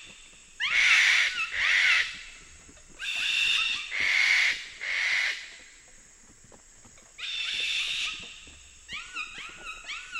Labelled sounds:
Sulphur-crested Cockatoo (Cacatua galerita)
- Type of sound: call